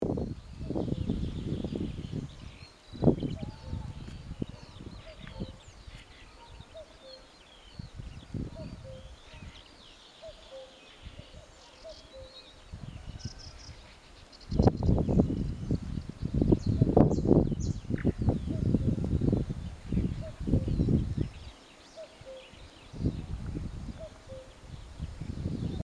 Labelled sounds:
Common Cuckoo (Cuculus canorus)
- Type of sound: song
- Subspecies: canorus
- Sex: male
- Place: Toky, Pidvolochys'kyi district, Ternopil's'ka oblast, Ukraine
- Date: 2017-05-14 11:37